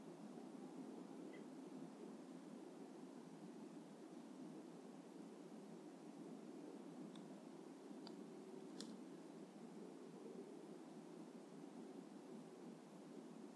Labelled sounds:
Redwing (Turdus iliacus)
- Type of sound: call
- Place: Bobingen / Schwettinger -in Bayern, Germany
- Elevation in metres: 516
- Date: 2018-11-20